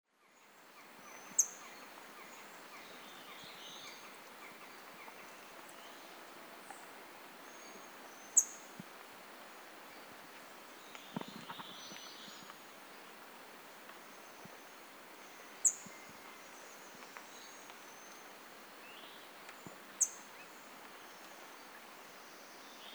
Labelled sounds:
Flame-faced Tanager (Tangara parzudakii)
- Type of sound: call
- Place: RE Cerro Plateado (west border) - Cordillera del Cóndor, Ecuador
- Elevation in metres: 2000
- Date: 2016-09-05 09:00